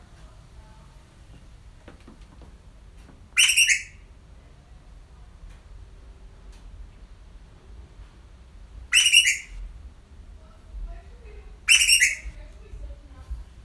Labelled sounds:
Grey Butcherbird (Cracticus torquatus)
- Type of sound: alarm call
- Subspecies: leucopterus
- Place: Mount Lawley, Western Australia, Australia
- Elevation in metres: 30
- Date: 2017-12-27 13:00
- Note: Loud alarm-type call, apparently given by one bird to warn a nearby bird (pair?) of the presence of recordist